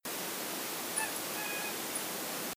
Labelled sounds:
Eurasian Coot (Fulica atra)
- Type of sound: nocturnal flight call
- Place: Tierra de Barros (near Hornachos), Badajoz, Extremadura, Spain
- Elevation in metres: 550
- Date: 2020-04-22 02:30
- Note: High-pass 500hz Noise-reduction -5db Normalized -12db Sound-trapped